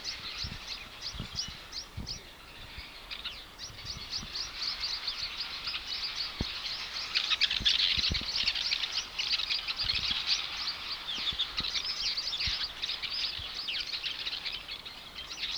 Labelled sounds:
South African Cliff Swallow (Petrochelidon spilodera)
- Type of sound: call